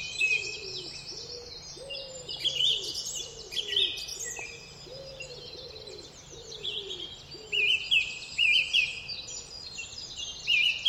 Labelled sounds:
Song Thrush (Turdus philomelos)
- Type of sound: song